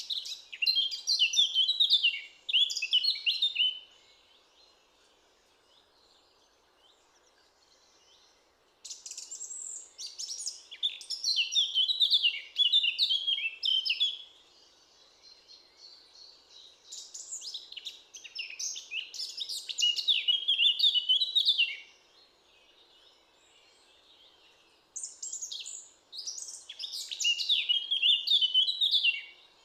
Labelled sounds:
Eurasian Blackcap (Sylvia atricapilla)